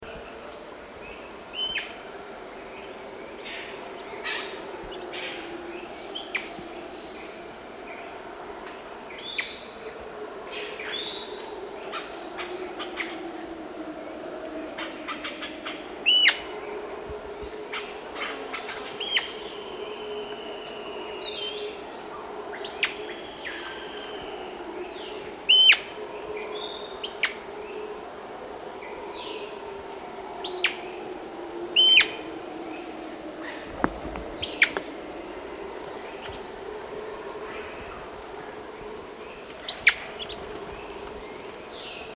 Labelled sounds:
Amazonian Royal Flycatcher (Onychorhynchus coronatus)
- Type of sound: call
- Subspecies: coronatus
- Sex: female, male
- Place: Amajari, State of Roraima, Brazil
- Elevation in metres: 130
- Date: 2019-03-31 07:30